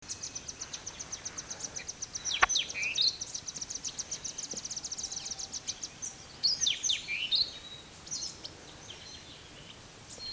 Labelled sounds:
Velvet-fronted Nuthatch (Sitta frontalis)
- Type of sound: call
- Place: Tatkon, Yamethin, Naypyidaw Union Territory, Myanmar
- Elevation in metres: 440
- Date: 2015-10-28 09:00